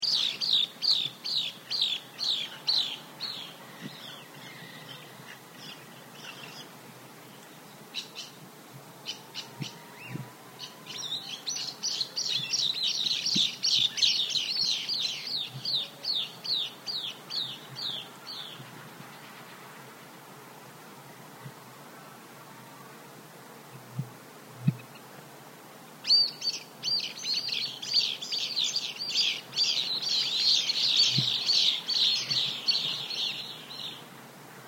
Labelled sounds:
White-collared Swift (Streptoprocne zonaris)
- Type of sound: flight call
- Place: La Yunga; on road Vallegrande - Masicurí, Santa Cruz, Bolivia
- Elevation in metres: 1450
- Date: 1996-06-06 10:37
- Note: Several dozens. At 1750 m